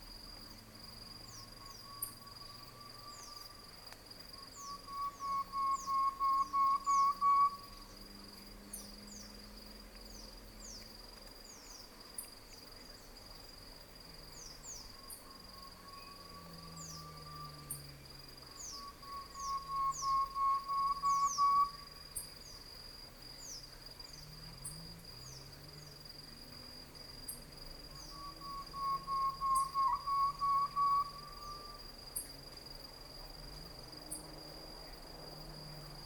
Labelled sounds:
Tepui Antpitta (Myrmothera simplex)
- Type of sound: song